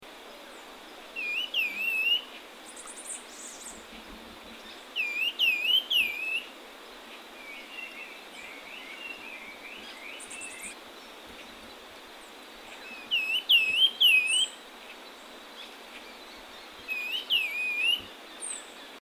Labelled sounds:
Rufous-browed Peppershrike (Cyclarhis gujanensis)
- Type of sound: song
- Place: Brotas, São Paulo, Brazil
- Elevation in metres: 550
- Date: 2020-07-09 08:30